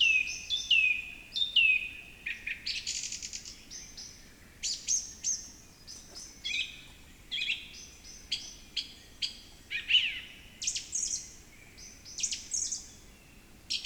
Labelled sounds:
Song Thrush (Turdus philomelos)
- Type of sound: song